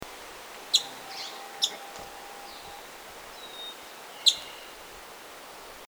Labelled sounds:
Long-tailed Sabrewing (Pampa excellens)
- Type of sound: call
- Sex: male
- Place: Reserva de la Biosfera Selva el Ocote, Chiapas, Mexico
- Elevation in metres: 950
- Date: 2015-03-22 12:46
- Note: Calling whilst feeding at fairly large yellow flowers